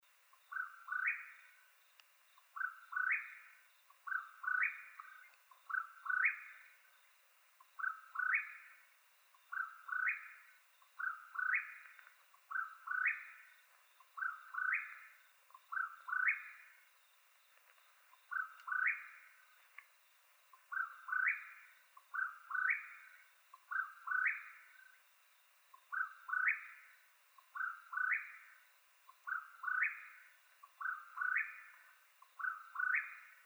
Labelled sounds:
Mexican Whip-poor-will (Antrostomus arizonae)
- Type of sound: song
- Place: Portal, Cochise County, Arizona, United States
- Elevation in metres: 1500
- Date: 2013-05-16 22:30